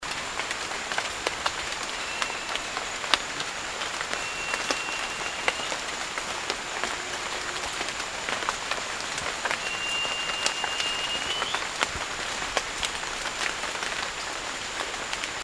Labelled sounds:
White-masked Antbird (Pithys castaneus)
- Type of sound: song
- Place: Tierra Blanca, Loreto, Peru
- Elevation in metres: 170
- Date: 2013-06-13 09:00